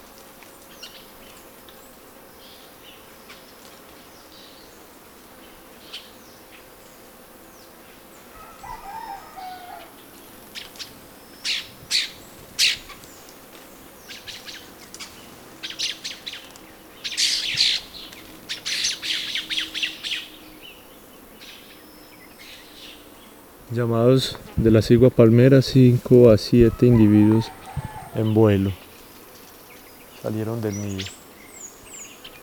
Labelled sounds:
Palmchat (Dulus dominicus)
- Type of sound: flight call